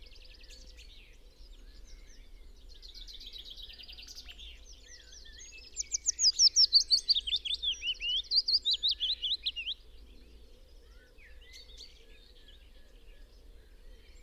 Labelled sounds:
Willow Warbler (Phylloscopus trochilus)
- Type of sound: song